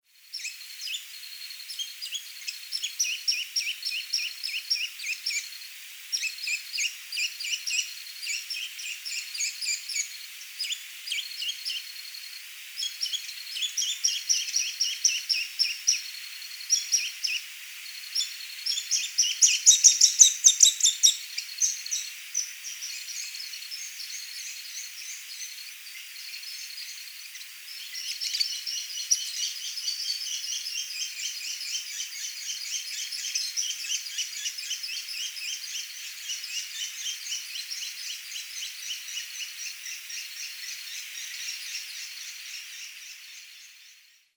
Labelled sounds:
Tiny Hawk (Accipiter superciliosus)
- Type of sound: call
- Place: Paraguay Santa Rosa, Caaguazu, Paraguay
- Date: 2002-09-06